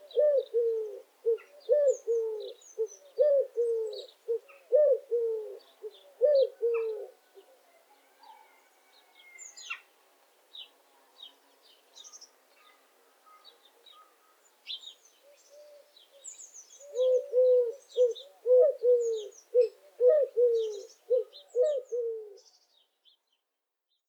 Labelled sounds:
Eurasian Collared Dove (Streptopelia decaocto)
- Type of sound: song